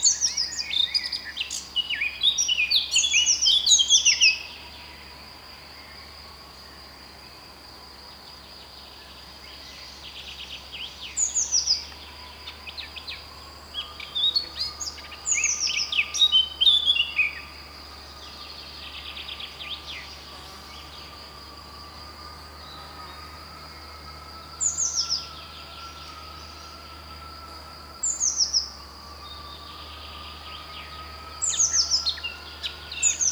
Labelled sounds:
Eurasian Blackcap (Sylvia atricapilla)